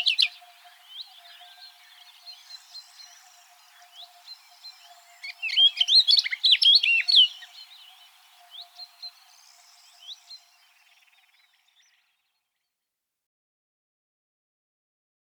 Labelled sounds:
Thekla's Lark (Galerida theklae)